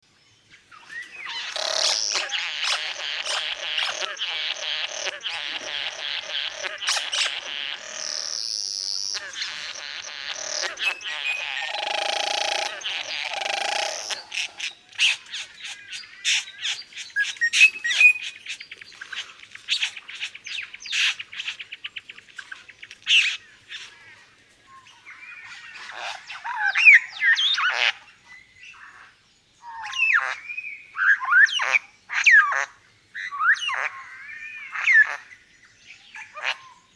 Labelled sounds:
Satin Bowerbird (Ptilonorhynchus violaceus)
- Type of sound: call
- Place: O'Reilly's Rainforest Retreat, Lamington National Park, Queensland, Australia
- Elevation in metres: 900
- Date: 2016-01-05 06:30
- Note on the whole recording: Song and calls from a female-plumaged bird (so possibly a young male given the vocal behavior?), perched hidden at eye-level in a dense tree at the edge of the parking area to the lodge